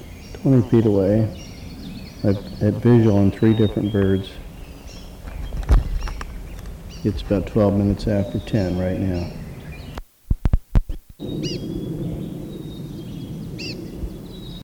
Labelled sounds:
Black-capped Chickadee (Poecile atricapillus)